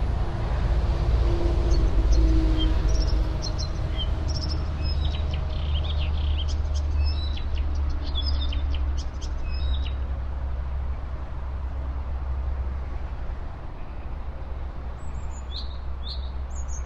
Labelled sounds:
Blyth's Reed Warbler (Acrocephalus dumetorum)
- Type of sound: song